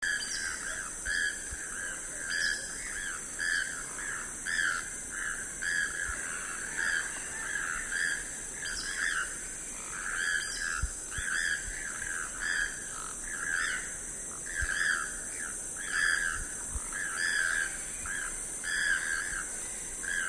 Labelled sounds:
Choco Toucan (Ramphastos brevis)
- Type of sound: call
- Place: El Valle-Utría National Park Trail, Colombia
- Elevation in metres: 30
- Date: 2014-01-28 18:00
- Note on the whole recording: Calls from 10-12 birds displaying in the bare uppermost branches of a tall dead tree at forest edge as they caught the last rays of the sun. The birds were tilting their heads backwards and holding their bills at a 90-degree angle as they called